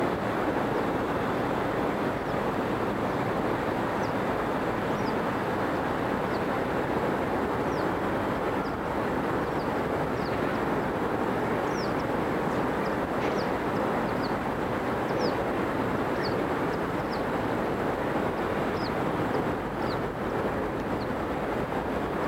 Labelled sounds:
Western Yellow Wagtail (Motacilla flava)
- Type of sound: flight call
- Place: Plaça Vila VNG - Catalunya, Spain
- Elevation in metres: 20
- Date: 2022-09-01 06:48